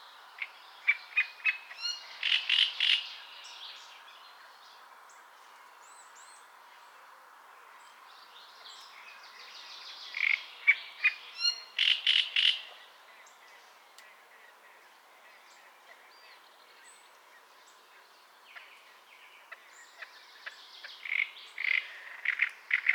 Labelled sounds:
Great Reed Warbler (Acrocephalus arundinaceus)